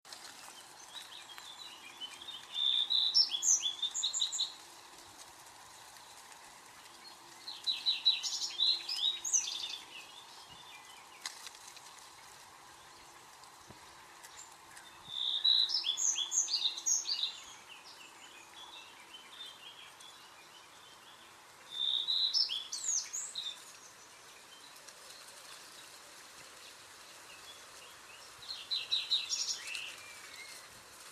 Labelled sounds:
Common Redstart (Phoenicurus phoenicurus)
- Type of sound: song
- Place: Handschuhsheimer Feld, (near Heidelberg), Baden-Württemberg, Germany
- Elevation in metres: 110
- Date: 2019-05-25 11:01